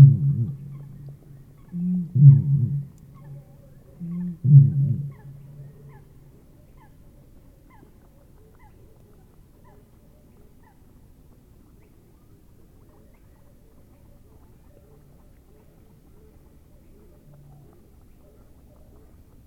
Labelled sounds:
Eurasian Bittern (Botaurus stellaris)
- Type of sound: song